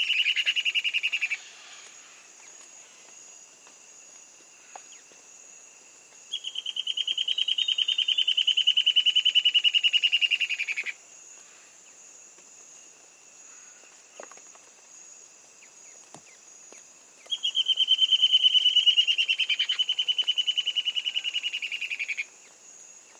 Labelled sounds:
White-browed Antbird (Myrmoborus leucophrys)
- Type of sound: song